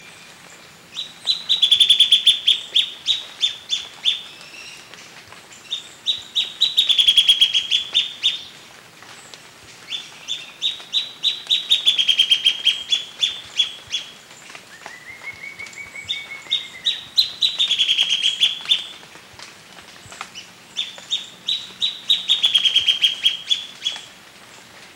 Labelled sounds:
Lesser Woodcreeper (Xiphorhynchus fuscus)
- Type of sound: song
- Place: Ubatuba - Folha Seca road, Sao Paulo, Brazil
- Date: 2004-07-23 06:45
- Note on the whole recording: ID certainty 90%. (Archiv. tape 322 side B track 34 seq. A)